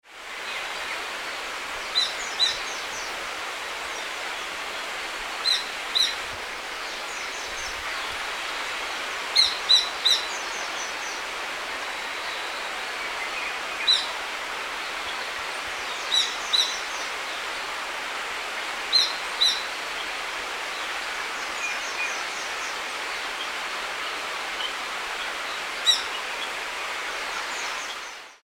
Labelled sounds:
Black-billed Treehunter (Thripadectes melanorhynchus)
- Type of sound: call
- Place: San Pedro, Manu road, Cuzco, Peru
- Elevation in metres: 1400
- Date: 2019-09-26 05:47